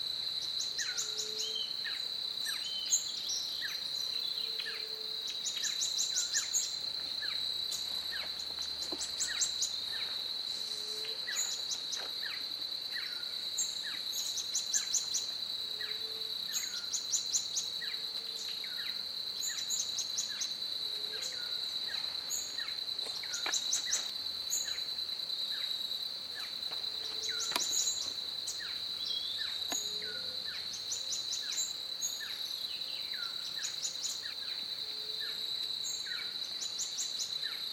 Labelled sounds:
Streaked Xenops (Xenops rutilans)
- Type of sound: song